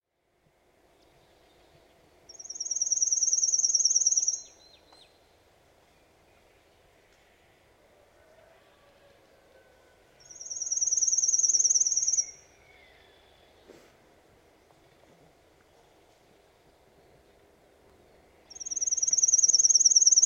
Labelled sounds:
Pale-legged Leaf Warbler (Phylloscopus tenellipes)
- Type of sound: song
- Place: Muchinka, Russian Federation
- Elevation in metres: 160
- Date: 2016-05-19 05:13